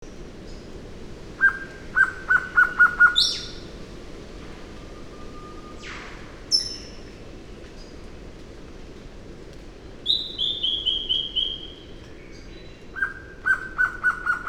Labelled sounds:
Bower's Shrikethrush (Colluricincla boweri)
- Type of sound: song
- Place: Mt Lewis, Atherton Tableland, Qld, Australia
- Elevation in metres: 1000
- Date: 2011-11-08 09:00
- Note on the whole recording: in rain forest